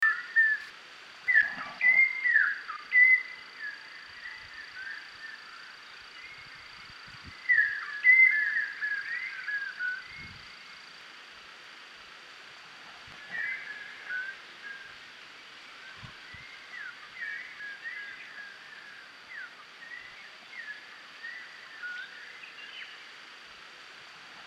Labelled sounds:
Palani Laughingthrush (Montecincla fairbanki)
- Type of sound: call, song
- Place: above Deshadan Hotel, Munnar, Pallivasal, Idukki, Kerala, India
- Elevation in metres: 1700
- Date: 2016-02-05 16:56